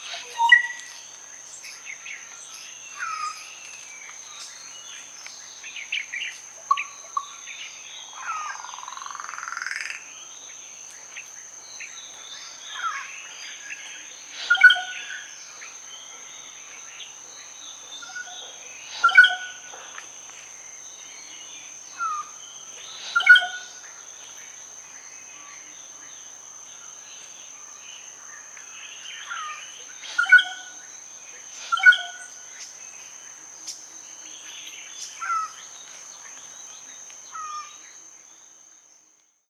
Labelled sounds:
Malayan Black Magpie (Platysmurus leucopterus)